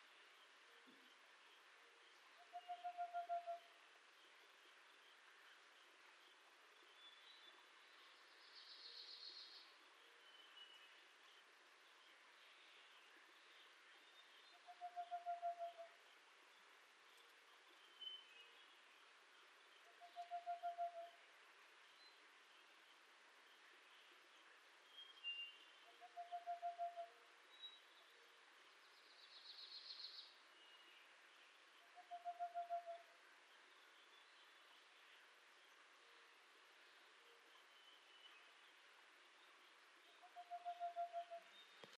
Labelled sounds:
Whiskered Screech Owl (Megascops trichopsis)
- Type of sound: song